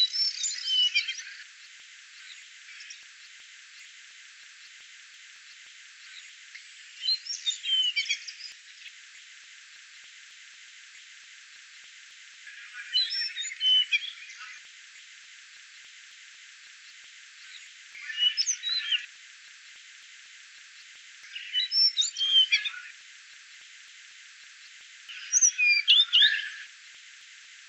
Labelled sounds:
Silverbird (Empidornis semipartitus)
- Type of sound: song